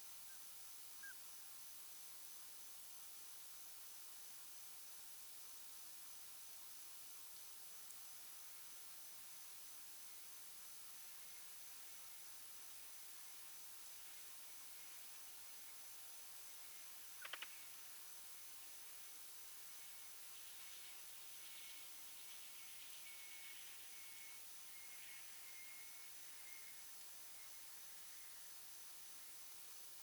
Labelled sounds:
Common Scoter (Melanitta nigra)
- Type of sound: call, nocturnal flight call, harmonics made of wing beats, long-calls, steam train, wi
- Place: Hov, Uppsala, Uppsala län, Sweden
- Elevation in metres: 30
- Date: 2020-04-24 02:37